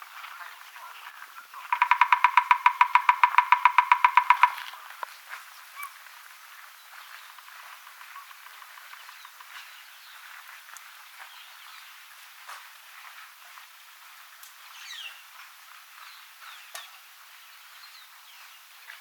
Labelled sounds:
Bearded Woodpecker (Chloropicus namaquus)
- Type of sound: drumming